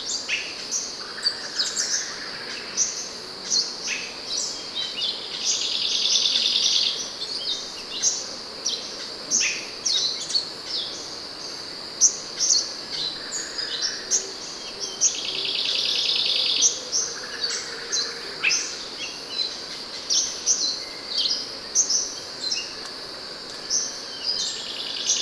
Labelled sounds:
Cinnamon Bracken Warbler (Bradypterus cinnamomeus)
- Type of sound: song